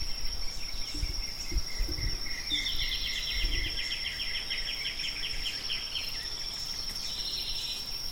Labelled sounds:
White-bellied Antbird (Myrmeciza longipes)
- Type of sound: song
- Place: Guaduas, Cundinamarca, Colombia
- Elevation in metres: 1200
- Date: 2017-02-12 08:00
- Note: A pair was regularly heard on woodland adyacent to a small patch of secundary vegetation. Recording distance was probably 10 meters